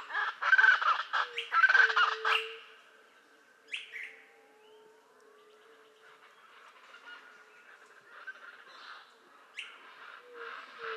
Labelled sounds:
Rufous-bellied Chachalaca (Ortalis wagleri)
- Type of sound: song